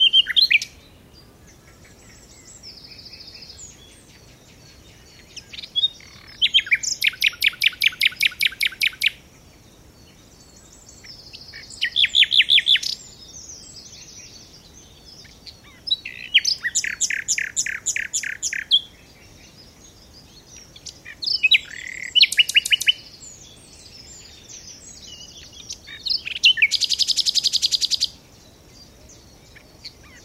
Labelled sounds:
Common Nightingale (Luscinia megarhynchos)
- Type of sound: song